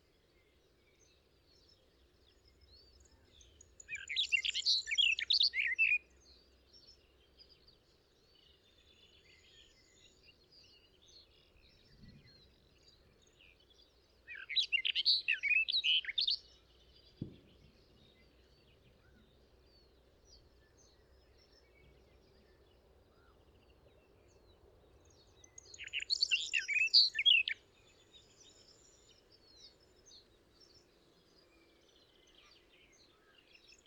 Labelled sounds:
Barred Warbler (Curruca nisoria)
- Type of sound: song